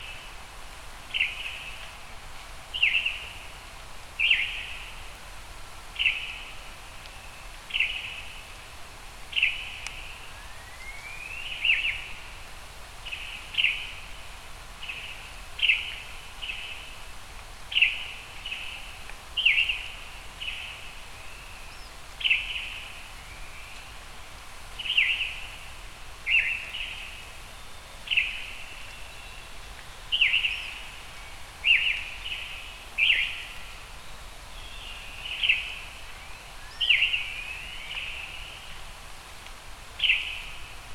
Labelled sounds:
Flame-colored Tanager (Piranga bidentata)
- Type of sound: song
- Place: Lagos de Montebello, Chiapas, Mexico
- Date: 2003-04-12 06:00
- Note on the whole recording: ID certainty 90%. (Archiv. tape 164 side B track 9 seq. B)